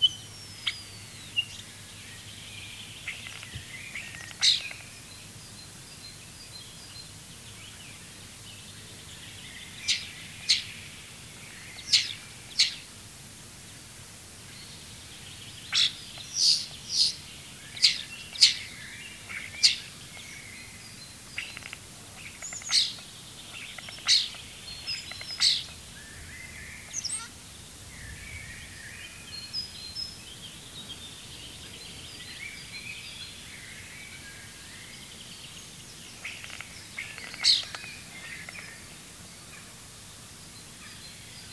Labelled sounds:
Common Starling (Sturnus vulgaris)
- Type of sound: song